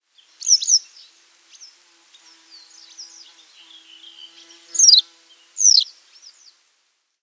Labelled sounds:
Western Yellow Wagtail (Motacilla flava)
- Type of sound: song
- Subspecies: thunbergi
- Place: Kolari, Tunturi Lapland, Lapland, Finland
- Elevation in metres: 180
- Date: 2017-06-18 16:00